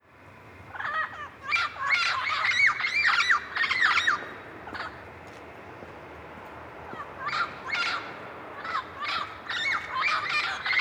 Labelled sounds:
Yellow-headed Amazon (Amazona oratrix)
- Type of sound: call, flight call
- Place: Stuttgart, Baden-Württemberg, Germany
- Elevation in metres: 260
- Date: 2018-11-25 07:57
- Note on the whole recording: A pair of Yellow-headed Amazons perched on top of a tall poplar tree, making a short stop between night roost and feeding area. Not exact location. High-pass filter 75 Hz 48 dB, amplified 6 dB. Guide: Bianca Hahn. "Swabian" Yellow-headed Amazon (Amazona oratrix) in Stuttgart / Germany